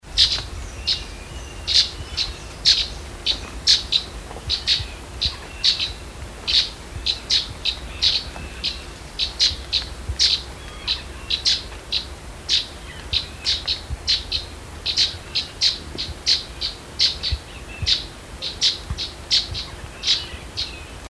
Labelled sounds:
Rufous Wren (Cinnycerthia unirufa)
- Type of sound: call
- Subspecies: unibrunnea
- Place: Zamora-Chinchipe: Reserva Tapichalaca, Ecuador
- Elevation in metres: 2580
- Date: 2008-01-24